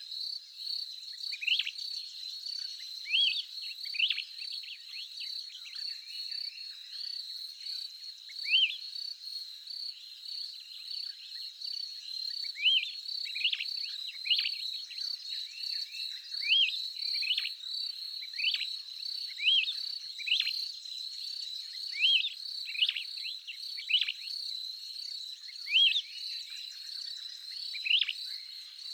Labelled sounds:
Pileated Flycatcher (Xenotriccus mexicanus)